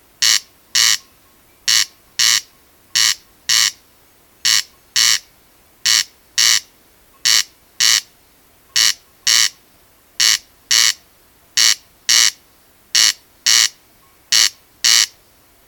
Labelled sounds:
Corn Crake (Crex crex)
- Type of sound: song